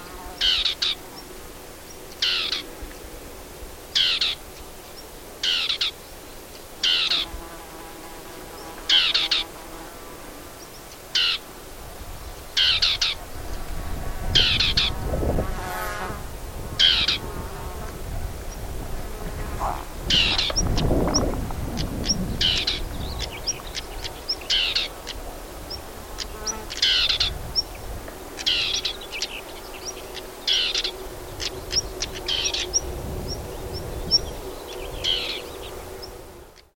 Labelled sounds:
Dartford Warbler (Curruca undata)
- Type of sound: call